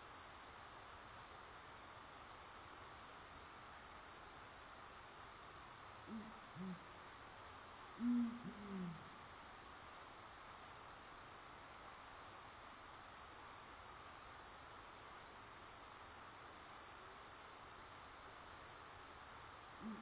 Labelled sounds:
Blakiston's Fish Owl (Bubo blakistoni)
- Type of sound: duet